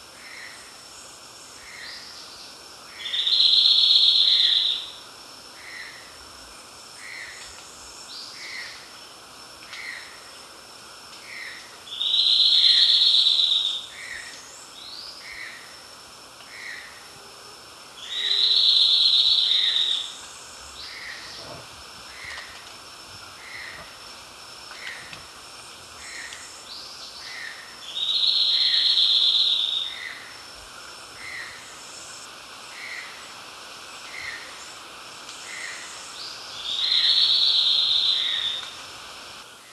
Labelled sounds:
Scalloped Antbird (Myrmoderus ruficauda)
- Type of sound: song